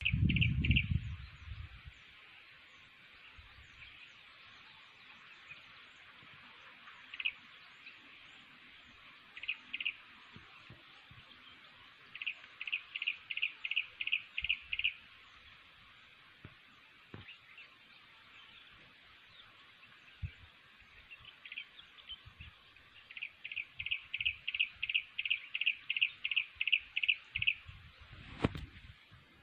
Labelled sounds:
Yellow-breasted Apalis (Apalis flavida)
- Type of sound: song
- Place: Mandegee farm, oloitoktok, Kenya
- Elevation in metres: 1500
- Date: 2020-08-16
- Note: foraging on a tree